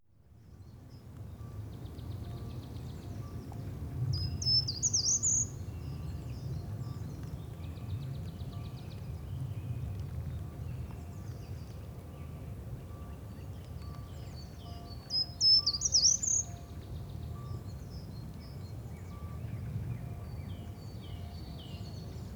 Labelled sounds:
Short-toed Treecreeper (Certhia brachydactyla)
- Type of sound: foraging sound, song
- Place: Naturpark Stromberg-Heuchelberg, Baden-Württemberg, Germany
- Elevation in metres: 360
- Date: 2017-03-04 15:00
- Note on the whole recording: Moving around foraging in deciduous forest. When the Treecreeper is singing on the far side of a tree, it sounds like it's far away, or a second more distant bird is singing